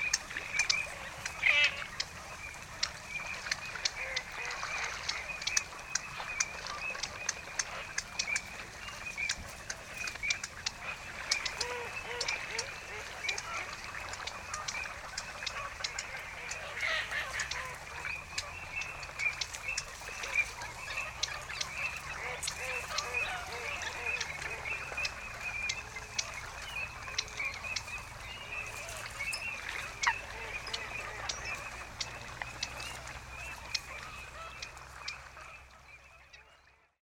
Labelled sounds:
Moustached Warbler (Acrocephalus melanopogon)